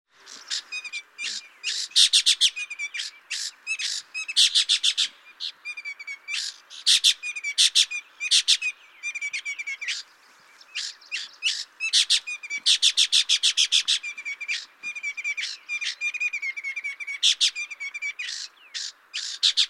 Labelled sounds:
Giant Babax (Pterorhinus waddelli)
- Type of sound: call
- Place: Monastery south of Lhasa, China
- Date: 2019-07-24 09:30